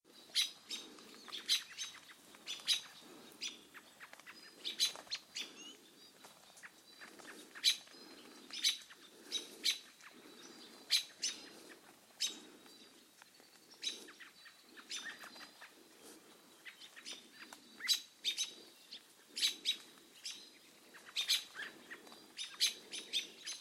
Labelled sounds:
American Robin (Turdus migratorius)
- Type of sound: alarm call, call
- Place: Volcán Las Palomas; Coajomulco, Huitzilac, Morelos, Mexico
- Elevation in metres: 3200
- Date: 2015-12-28 17:46
- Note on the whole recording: Flock about 20+ alarmed birds flying to and fro between bushes and trees, and between the crater rims. Some perched on high branches (15m above the ground level) of oyamel trees (Abies religiosa). Sound recorded with built-in microphones of Sony PCM-M10 recorder. Distance of recorder from sound source: 5-20 meters. Amplified with Audacity sound editor